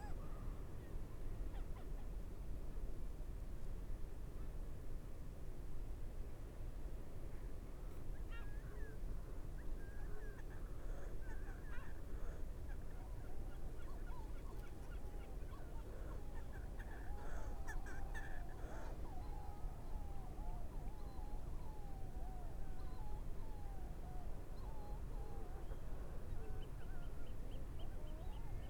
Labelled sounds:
Manx Shearwater (Puffinus puffinus)